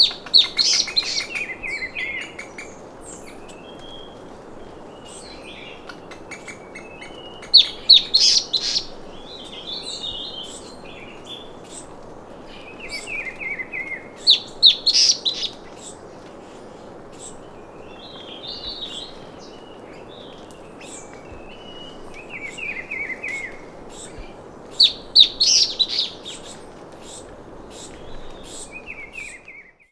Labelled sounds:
Streak-headed Antbird (Drymophila striaticeps)
- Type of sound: song